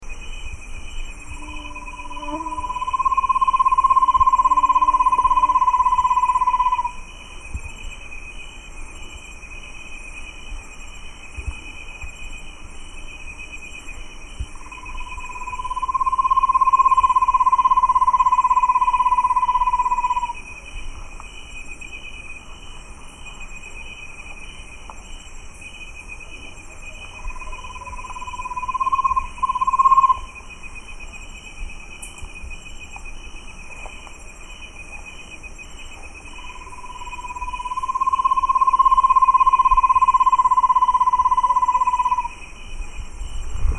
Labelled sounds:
Buff-fronted Owl (Aegolius harrisii)
- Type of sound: song
- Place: Guararema, São Paulo, Brazil
- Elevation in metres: 600
- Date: 2014-04-07 19:30